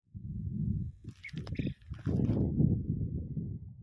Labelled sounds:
Japanese Quail (Coturnix japonica)
- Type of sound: song
- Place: Shanghai, Shanghai, China
- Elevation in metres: 0
- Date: 2023-04-22 14:00